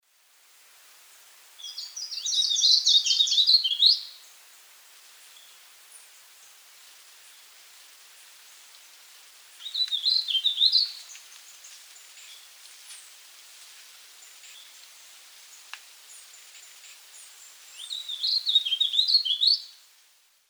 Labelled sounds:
Brown-capped Vireo (Vireo leucophrys)
- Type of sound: song
- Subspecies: leucophrys
- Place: Napo: 'Cabañas San Isidro', 1-2 km SW Cosanga, Ecuador
- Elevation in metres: 2050